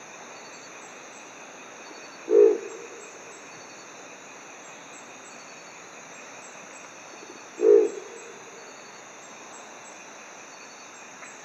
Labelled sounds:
Crested Owl (Lophostrix cristata)
- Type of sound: song